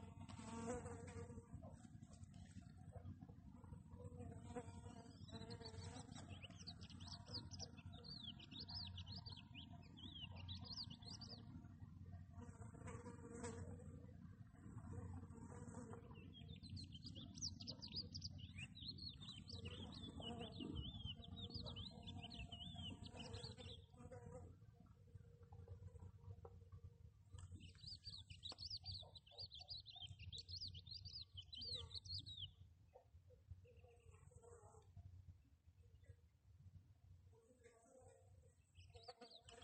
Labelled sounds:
Thekla's Lark (Galerida theklae)
- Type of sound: song